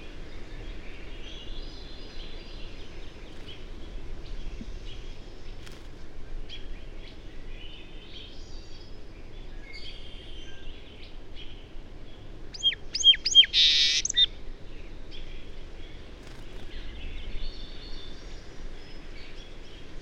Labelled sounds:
Song Sparrow (Melospiza melodia)
- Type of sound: song